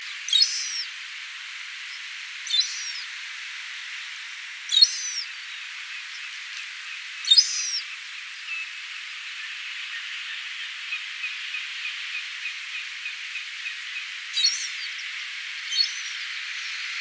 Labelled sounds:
European Herring Gull (Larus argentatus)
- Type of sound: begging call
- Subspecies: argenteus
- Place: Howth Port (near Dublin), Fingal, County Dublin, Ireland
- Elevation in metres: 0
- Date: 2017-01-24 09:00